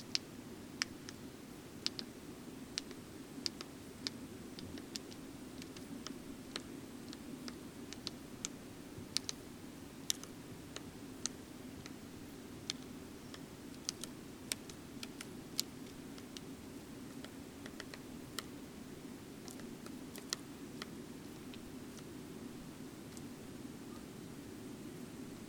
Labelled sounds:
Eurasian Three-toed Woodpecker (Picoides tridactylus)
- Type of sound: pecking
- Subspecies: alpinus
- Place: Beniowa, Bieszczady Mountains, Poland
- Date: 2012-10-01 18:06